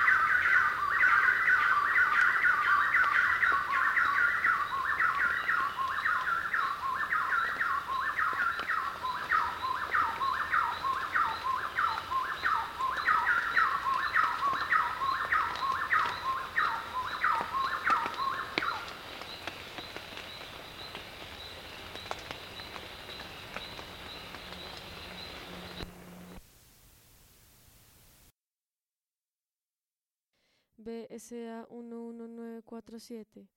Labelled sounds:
Chestnut Wood Quail (Odontophorus hyperythrus)